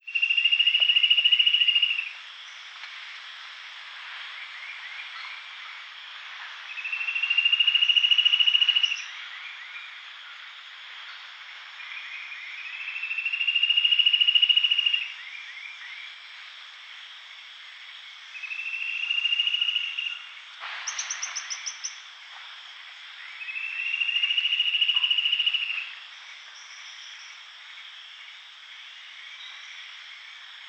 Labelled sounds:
Humaita Antbird (Myrmelastes humaythae)
- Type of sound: song
- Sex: male
- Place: AM-354, Km 18, Careiro, Amazonas, Brazil
- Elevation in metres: 40
- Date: 2019-03-26 07:10
- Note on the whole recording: Terra firme, forest floor